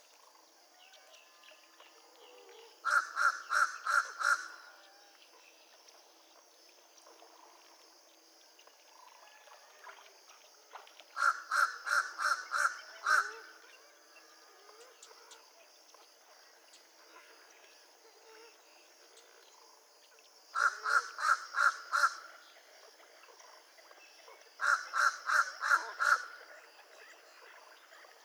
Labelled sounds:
Fish Crow (Corvus ossifragus)